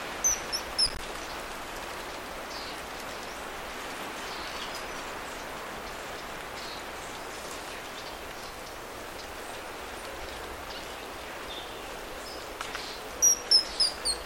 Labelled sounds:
Amazilia Hummingbird (Amazilis amazilia)
- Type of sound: song
- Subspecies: dumerilii
- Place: Bosque de Pomac, Lambayeque, Peru
- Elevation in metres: 80
- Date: 2014-05-13 11:00